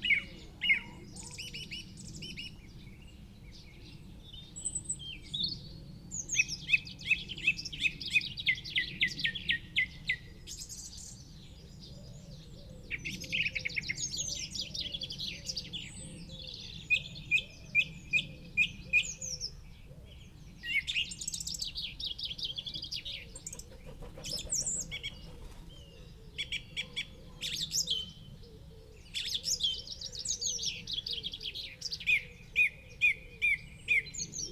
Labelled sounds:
Song Thrush (Turdus philomelos)
- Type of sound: song